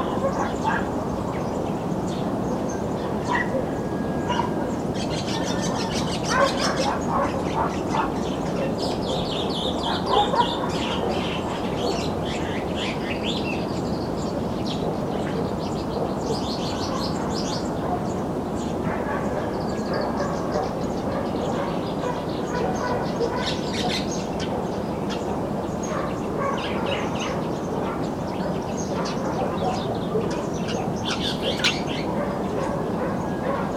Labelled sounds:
Daurian Starling (Agropsar sturninus)